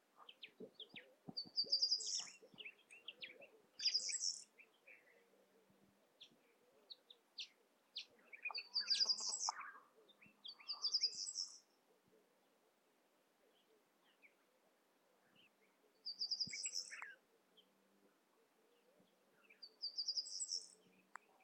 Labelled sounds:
Cinnamon-breasted Bunting (Emberiza tahapisi)
- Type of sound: song
- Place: Klerksdorp, Southern DC, North West, South Africa
- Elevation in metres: 1400
- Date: 2018-05-26 07:30
- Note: Noise reduced. Fairly open grassland with scattered trees and fallow lands